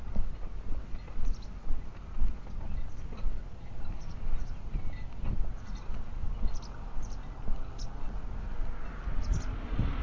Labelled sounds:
White Wagtail (Motacilla alba)
- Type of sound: call
- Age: adult
- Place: Brue Estuary (near Burnham-on-Sea), Somerset, England, United Kingdom
- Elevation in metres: 0
- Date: 2021-11-13 07:48